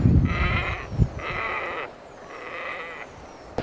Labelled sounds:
Glossy Ibis (Plegadis falcinellus)
- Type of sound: alarm call
- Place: Montsià (near Riumar), Tarragona, Catalunya, Spain
- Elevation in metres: 0
- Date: 2023-03-26 09:00